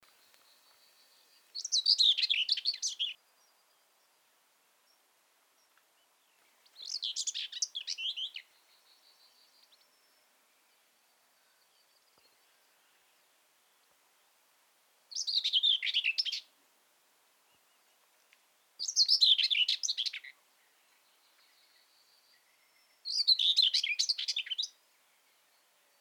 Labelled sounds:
Common Whitethroat (Curruca communis)
- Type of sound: song
- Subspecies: communis
- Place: Fen End Farm, (near Cottenham), Cambridgeshire, England, United Kingdom
- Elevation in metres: 0
- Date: 2019-07-25 06:28